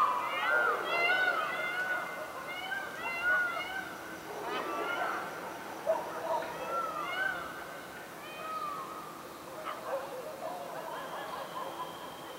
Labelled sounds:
Indian Peafowl (Pavo cristatus)
- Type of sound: song